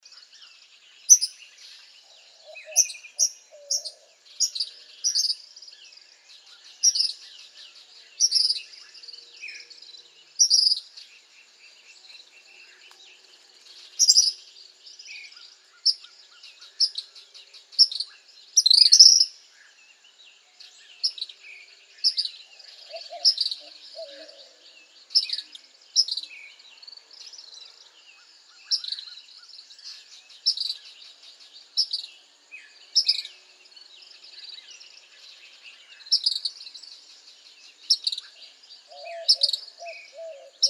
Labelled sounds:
Tropical Kingbird (Tyrannus melancholicus)
- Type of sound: call
- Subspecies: satrapa
- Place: Los Hornos, Cajeme, Sonora, Mexico
- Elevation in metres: 40
- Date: 2018-07-18 05:14
- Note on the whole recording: doing mostly short trills in a steady pattern like dawn song, but it is dawn calling (another bird faintly audible giving dawn song in the background); from high on a 7-8 m tree, seen only as a largish flycatcher flying out at the end